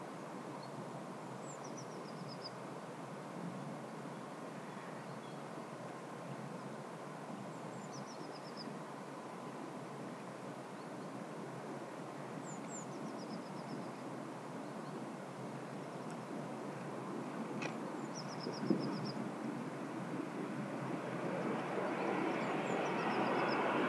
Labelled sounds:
Eurasian Blue Tit (Cyanistes caeruleus)
- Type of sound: call
- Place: Bobingen / Schwettinger -in Bayern, Germany
- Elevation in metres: 516
- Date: 2022-01-29